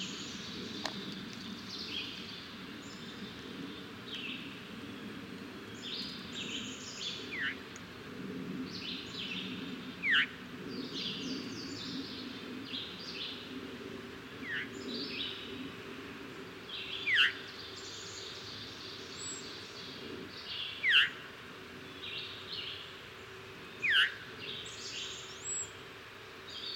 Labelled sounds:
Veery (Catharus fuscescens)
- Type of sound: call